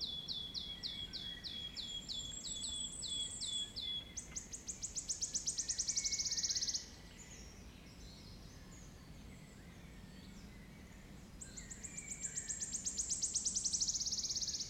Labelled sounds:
Wood Warbler (Phylloscopus sibilatrix)
- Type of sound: song